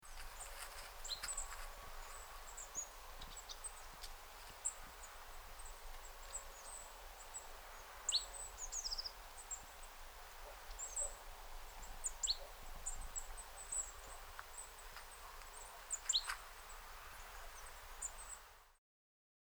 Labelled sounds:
Marsh Tit (Poecile palustris)
- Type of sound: call
- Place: Gmina Lipowiec Kościelny, mławski, mazowieckie, Poland
- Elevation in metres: 160
- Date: 2017-02-01 11:00